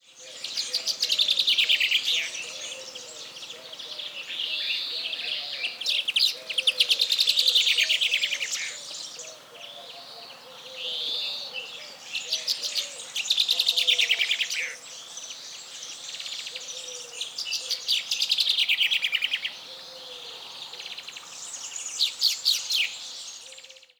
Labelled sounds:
Common Chaffinch (Fringilla coelebs)
- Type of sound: song
- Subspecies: spodiogenys
- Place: Mazzouna, Sidi Bou Zid, Tunisia
- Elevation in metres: 120
- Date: 2016-02-12 07:50